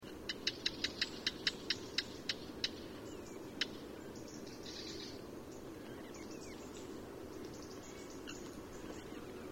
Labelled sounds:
Eastern Subalpine Warbler (Curruca cantillans)
- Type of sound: begging call, call
- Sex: male
- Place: El Baix Llobregat (near Monistrol de Montserrat), Barcelona, Cataluña, Spain
- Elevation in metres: 160
- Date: 2016-07-25 08:45